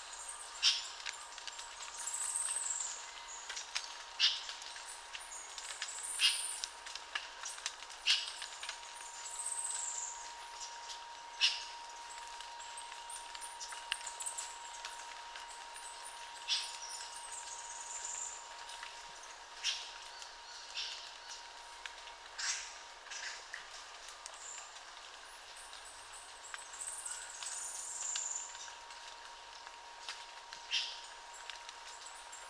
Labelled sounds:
Band-backed Wren (Campylorhynchus zonatus)
- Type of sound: call